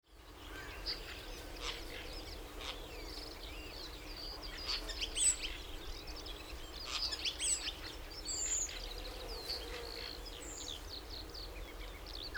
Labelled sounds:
Common Starling (Sturnus vulgaris)
- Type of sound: song
- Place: Gmina Szreńsk, mławski, mazowieckie, Poland
- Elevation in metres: 110
- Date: 2019-04-17 09:00